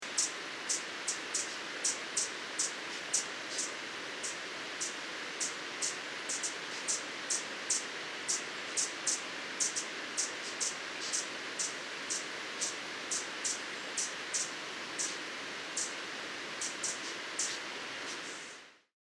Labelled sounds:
Violet Sabrewing (Campylopterus hemileucurus)
- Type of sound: call
- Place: Cabañas los Quetzales, Panama
- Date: 2015-03-02 15:00